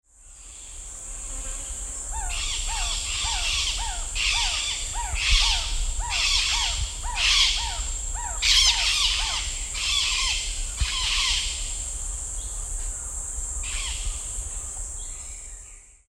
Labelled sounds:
Bronze-winged Parrot (Pionus chalcopterus)
- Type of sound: flight call
- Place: Esmeraldas: Playa de Oro, foothill zone ca. 7 km E of village, Río Santiago, Ecuador
- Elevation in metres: 150
- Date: 1997-06-08
- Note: Moore et al. 2013: Bird Sounds of Ecuador DVD small flock